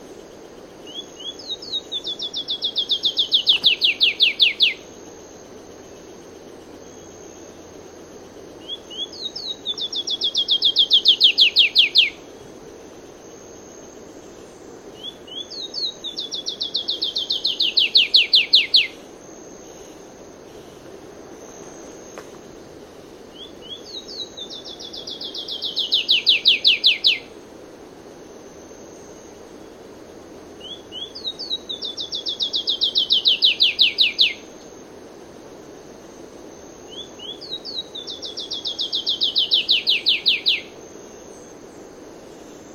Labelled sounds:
Buff-rumped Warbler (Myiothlypis fulvicauda)